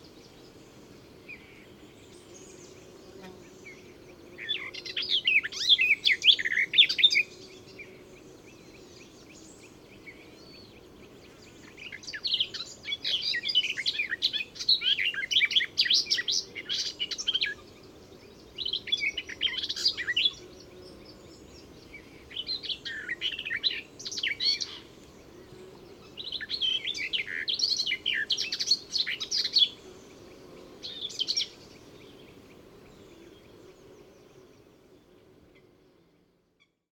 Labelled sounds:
Garden Warbler (Sylvia borin)
- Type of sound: song